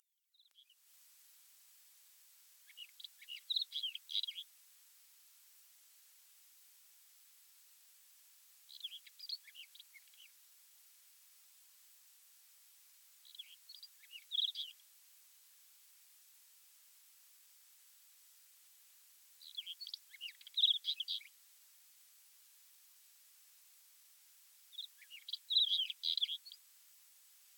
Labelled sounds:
Black Wheatear (Oenanthe leucura)
- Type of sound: song
- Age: adult
- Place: Ribera d'Ebre (near Riba-roja d'Ebre), Tarragona, Catalunya, Spain
- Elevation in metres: 140
- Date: 2020-01-31 10:00
- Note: High pass filter 6000